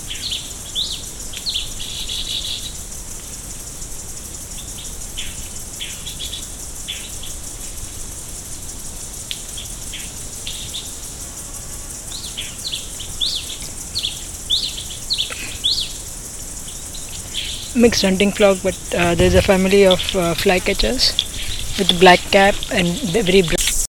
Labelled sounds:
Three-striped Flycatcher (Conopias trivirgatus)
- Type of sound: call